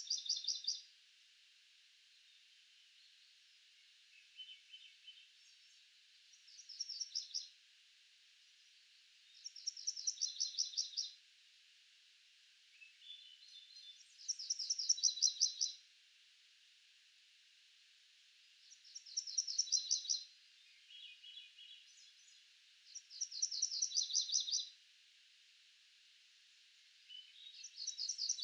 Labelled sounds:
MacGillivray's Warbler (Geothlypis tolmiei)
- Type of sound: song